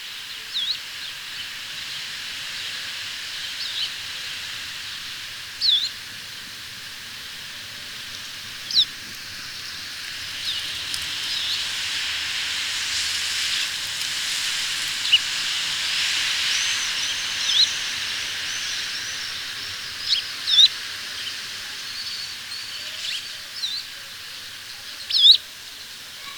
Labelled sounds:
Rock Sparrow (Petronia petronia)
- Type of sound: flight call
- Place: Saint-Pons-de-Mauchiens, Hérault, Occitanie, France
- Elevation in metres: 120
- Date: 2019-05-11 20:00
- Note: Tascam DR05 and Wildtronics parabole. Strong wind